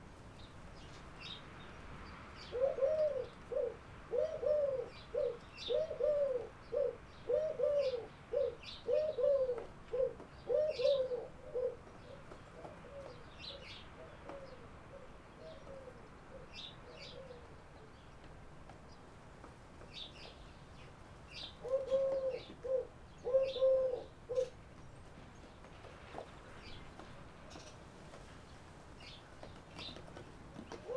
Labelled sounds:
Eurasian Collared Dove (Streptopelia decaocto)
- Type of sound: call
- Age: adult
- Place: Ryedale District, (near Helperthorpe), North Yorkshire, England, United Kingdom
- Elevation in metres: 80
- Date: 2020-03-01 08:10
- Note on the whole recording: Collared dove call ... Zoom H5 and MS mic ... not filtered ... background noise ... taken from extended recording ... recorded close to nest site in an old shed ... bird in nest area ... another bird outside